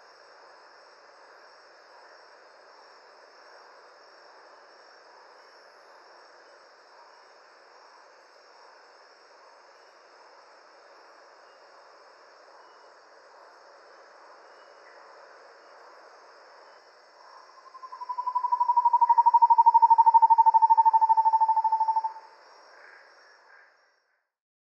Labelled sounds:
Foothill Screech Owl (Megascops roraimae)